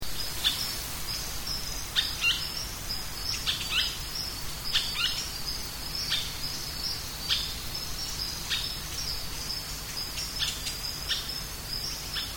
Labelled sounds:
White-eyed Foliage-gleaner (Automolus leucophthalmus)
- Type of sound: call
- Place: Parque do Zizo, Sao Paulo State, Brazil
- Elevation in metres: 630
- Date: 2005-11-20 19:00